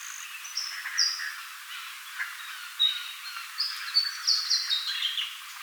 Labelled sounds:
Olive Sunbird (Cyanomitra olivacea)
- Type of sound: song
- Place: Suni camp, Chita Forest, southern Udzungwa Scarp, Tanzania
- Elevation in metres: 1502
- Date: 2019-07-08 17:54